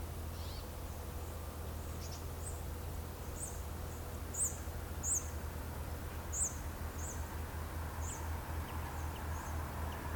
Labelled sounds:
Hawfinch (Coccothraustes coccothraustes)
- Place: Arrondissement de Lons-le-Saunier (near L'Étoile), Jura, Bourgogne-Franche-Comté, France
- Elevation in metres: 280
- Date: 2021-10-18 10:30